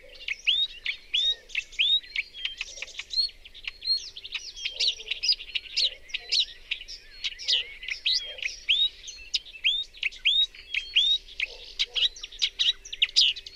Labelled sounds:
Marsh Warbler (Acrocephalus palustris)
- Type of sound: song